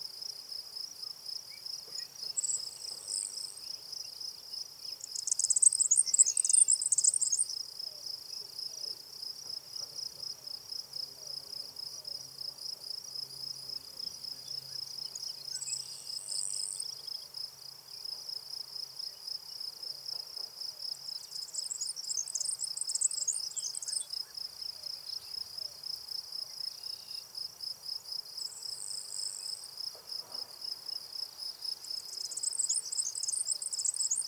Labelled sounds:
Grasshopper Sparrow (Ammodramus savannarum)
- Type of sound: song